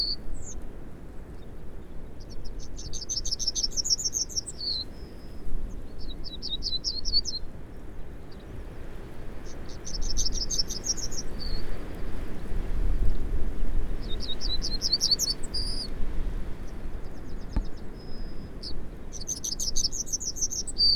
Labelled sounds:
Yellowhammer (Emberiza citrinella)
- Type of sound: song
- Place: Ryedale District (near West Lutton), North Yorkshire, England, United Kingdom
- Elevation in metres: 100
- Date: 2015-03-07 07:24